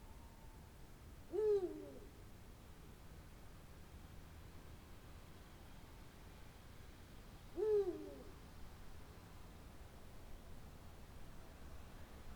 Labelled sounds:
Eurasian Eagle-Owl (Bubo bubo)
- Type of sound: song